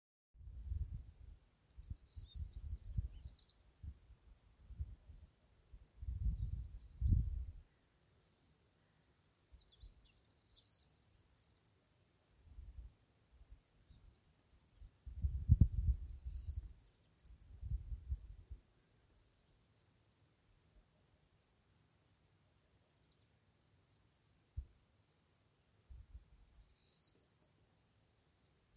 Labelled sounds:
Corn Bunting (Emberiza calandra)
- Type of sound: song
- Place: Casali del Manco, Province of Cosenza, Calabria, Italy
- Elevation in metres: 1400
- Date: 2021-04-09 13:30